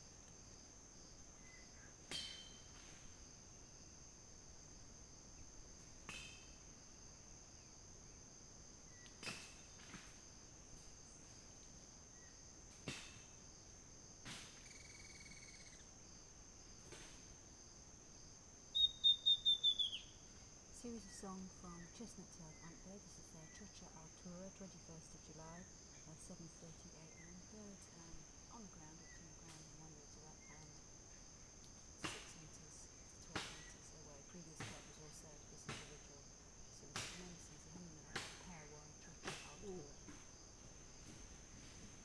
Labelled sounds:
Southern Chestnut-tailed Antbird (Sciaphylax hemimelaena)
- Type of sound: ? song